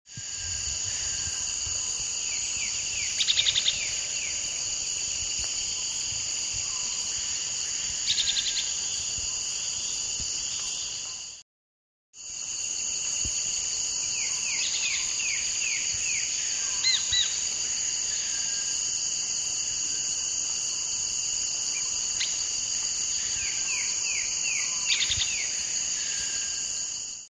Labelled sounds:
Guianan Streaked Antwren (Myrmotherula surinamensis)
- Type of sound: call
- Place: French Guiana crique Limonade amont, Saül, French Guiana
- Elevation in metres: 210
- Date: 2008-03-02 10:15